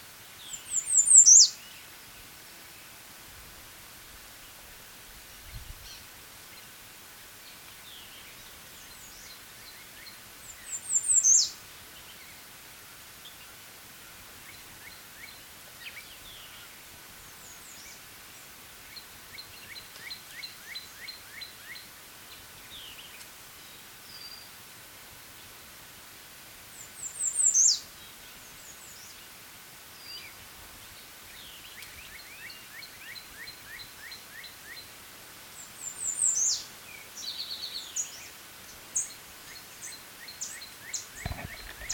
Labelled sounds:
American Redstart (Setophaga ruticilla)
- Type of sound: song